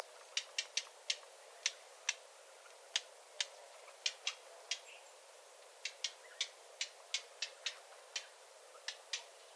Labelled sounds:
Sykes's Warbler (Iduna rama)
- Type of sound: call
- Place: Nakhatrana Nana, Kutch, Gujarat, India
- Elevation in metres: 170
- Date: 2019-01-06 08:00